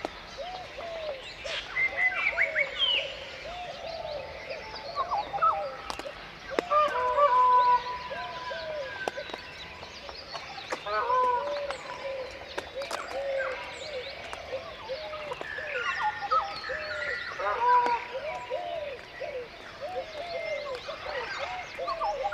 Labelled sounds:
Indian Peafowl (Pavo cristatus)
- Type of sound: alarm call